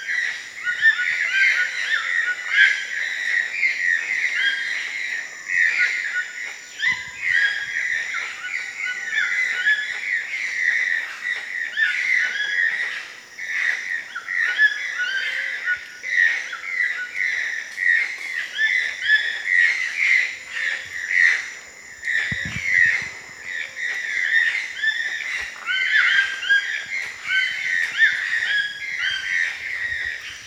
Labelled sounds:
Channel-billed Toucan (Ramphastos vitellinus)